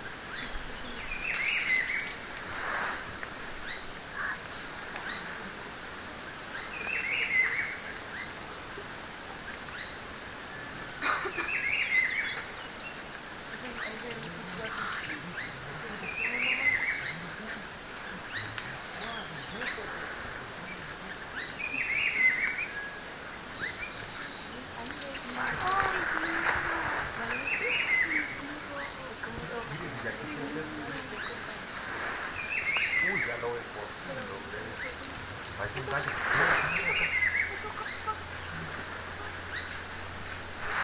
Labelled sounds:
Bluish Flowerpiercer (Diglossa caerulescens)
- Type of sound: song